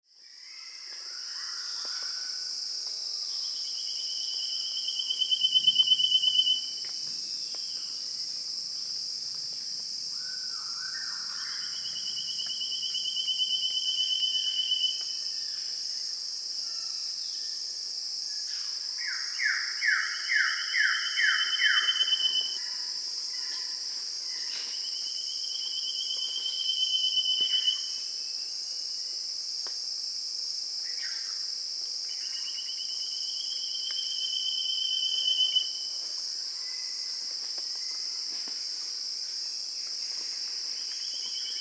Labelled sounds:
Frilled Monarch (Arses telescopthalmus)
- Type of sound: song
- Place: Waigeo, Raja Ampat Islands, West Papua, Indonesia
- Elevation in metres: 750
- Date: 2014-12-27 07:57